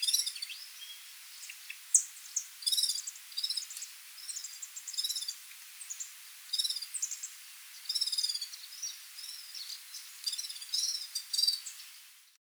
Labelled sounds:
Red-fronted Serin (Serinus pusillus)
- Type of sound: call